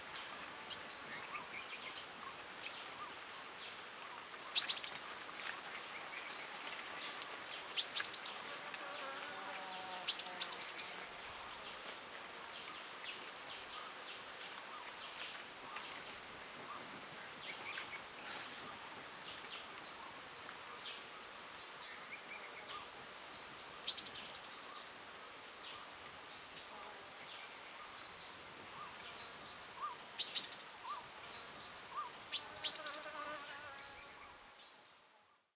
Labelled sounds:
Mrs. Gould's Sunbird (Aethopyga gouldiae)
- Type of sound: call